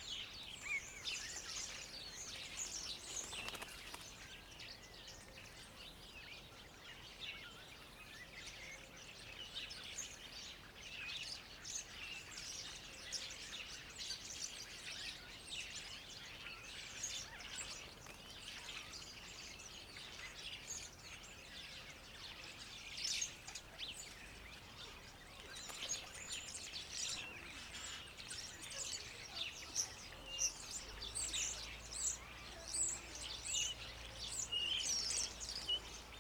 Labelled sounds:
Common Starling (Sturnus vulgaris)
- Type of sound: call